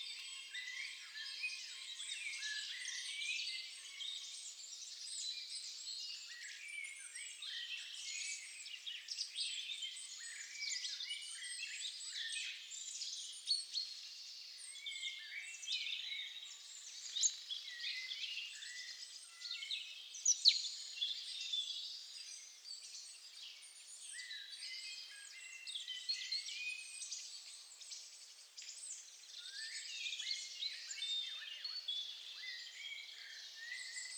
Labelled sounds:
Great Tit (Parus major)